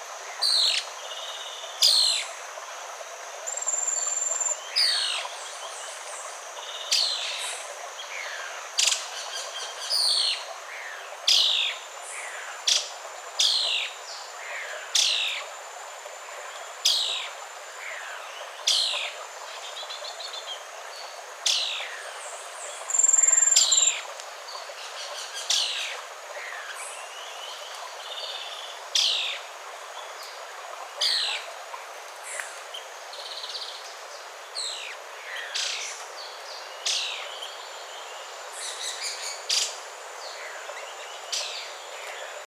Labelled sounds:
Ocellated Antbird (Phaenostictus mcleannani)
- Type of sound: call